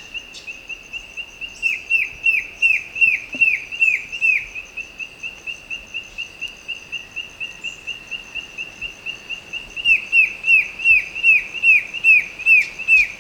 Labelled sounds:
Black-headed Antbird (Percnostola rufifrons)
- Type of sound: song